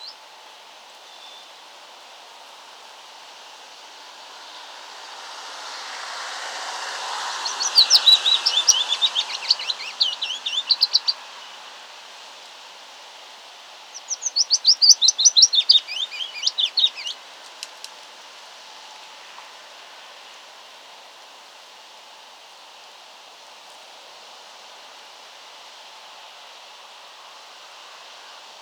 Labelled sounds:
Willow Warbler (Phylloscopus trochilus)
- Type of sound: song